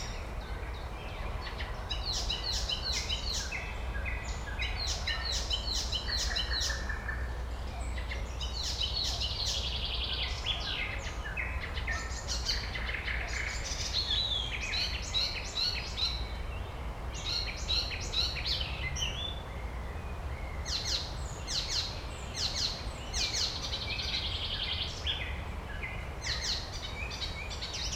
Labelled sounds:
Icterine Warbler (Hippolais icterina)